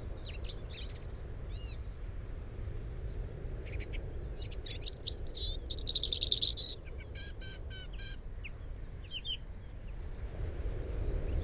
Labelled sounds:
European Robin (Erithacus rubecula)
- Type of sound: song